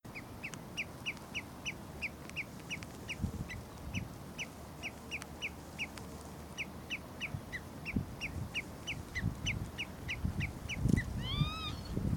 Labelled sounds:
Marsh Sandpiper (Tringa stagnatilis)
- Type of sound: alarm call, call
- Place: Tuulevälja, Rae Parish, Harju maakond, Estonia
- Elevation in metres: 40
- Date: 2020-05-12 12:00